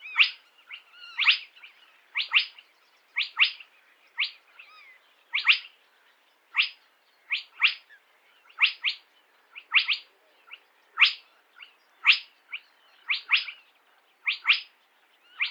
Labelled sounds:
Spotted Crake (Porzana porzana)
- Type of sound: song